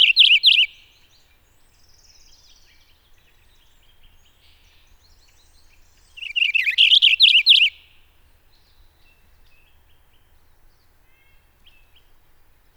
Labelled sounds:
Purple Finch (Haemorhous purpureus)
- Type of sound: song